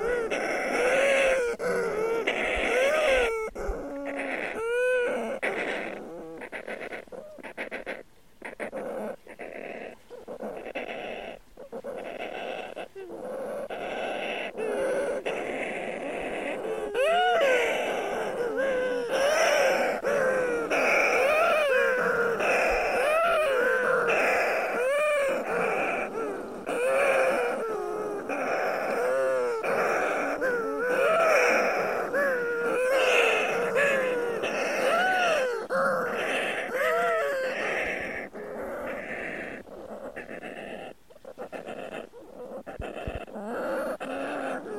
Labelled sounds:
Yelkouan Shearwater (Puffinus yelkouan)
- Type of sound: song